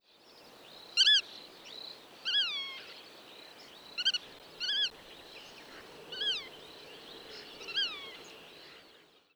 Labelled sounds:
Black-tailed Godwit (Limosa limosa)
- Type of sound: alarm call, flight call
- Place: Laheküla, Hiiumaa vald, Hiiu County, Estonia
- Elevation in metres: 0
- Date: 2022-06-04 06:30